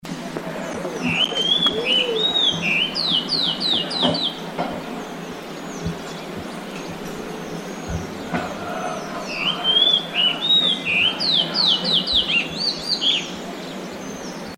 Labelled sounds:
Variable Oriole (Icterus pyrrhopterus)
- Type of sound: mimic
- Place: Pirassununga, São Paulo, Brazil
- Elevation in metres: 550
- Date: 2010-11-11 08:00